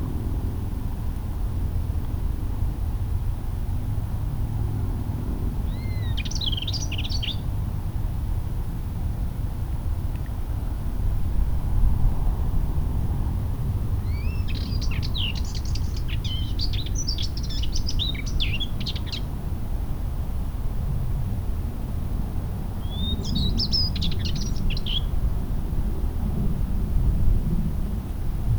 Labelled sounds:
Eastern Subalpine Warbler (Curruca cantillans)
- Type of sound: song